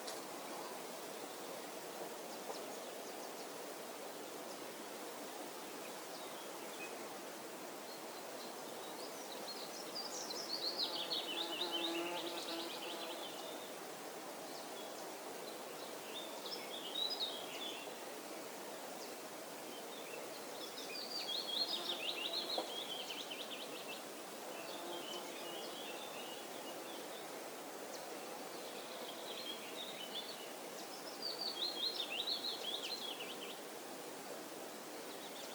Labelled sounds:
Eurasian Blackcap (Sylvia atricapilla)